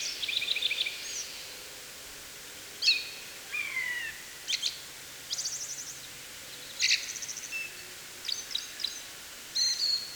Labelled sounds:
Song Thrush (Turdus philomelos)
- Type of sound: song